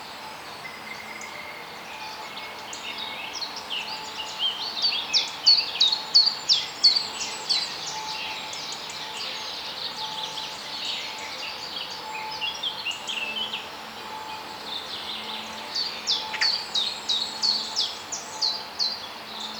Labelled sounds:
Common Chiffchaff (Phylloscopus collybita)
- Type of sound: song
- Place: Gemeinde Schlins (near Schlins), Feldkirch, Vorarlberg, Austria
- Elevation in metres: 550
- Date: 2021-04-11 10:00
- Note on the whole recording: from recording in our beautiful natural garden at the edge of woodland, ZOOM H4n Pro + NTG1 on a tripode next to an old flowering fruit tree ("Mirabellenbaum"), on a beautiful spring day, in the afternoon a bit windy, from time to time watching the birds from our balcony